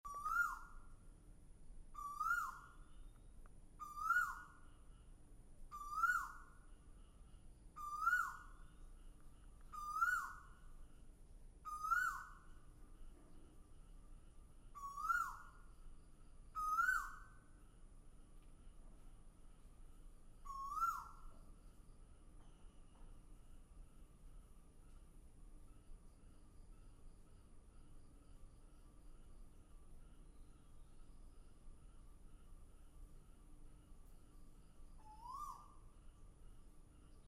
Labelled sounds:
Asian Koel (Eudynamys scolopaceus)
- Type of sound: call
- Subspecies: malayanus
- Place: Port Dixon Howes, Malaysia
- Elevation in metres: 30
- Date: 2011-01-27 19:50
- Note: probably at its roost site. Already dark